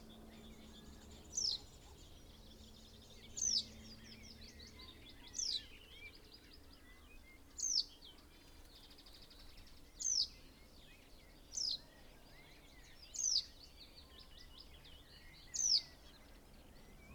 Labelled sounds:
Western Yellow Wagtail (Motacilla flava)